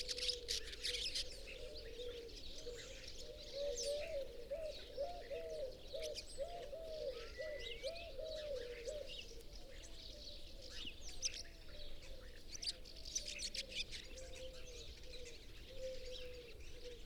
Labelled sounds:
Barn Swallow (Hirundo rustica)